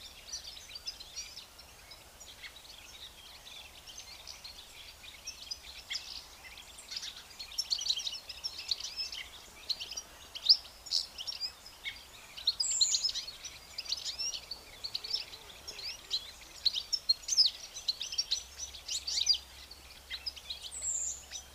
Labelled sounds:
Redwing (Turdus iliacus)